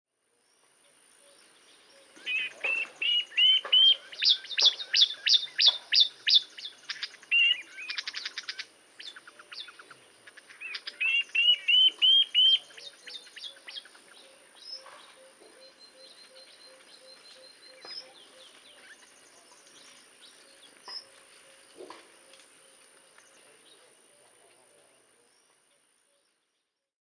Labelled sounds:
Red-faced Cisticola (Cisticola erythrops)
- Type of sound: song
- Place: Kakum NP, Ghana
- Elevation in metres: 140
- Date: 2017-11-06 11:25